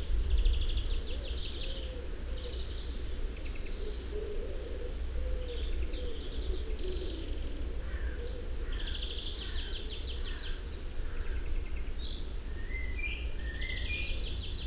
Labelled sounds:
Spotted Flycatcher (Muscicapa striata)
- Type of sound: call